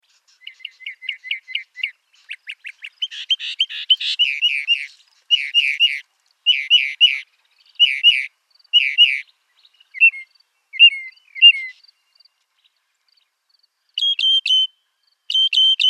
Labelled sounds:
Northern Mockingbird (Mimus polyglottos)
- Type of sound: song
- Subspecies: polyglottos
- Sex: male
- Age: adult
- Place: Willow Tank, San Simon Valley, Cochise County, Arizona, United States
- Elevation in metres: 1200
- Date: 2018-07-14 06:27
- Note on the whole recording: interval shortened at 1:44 and 2:15; another calling in background; moving around often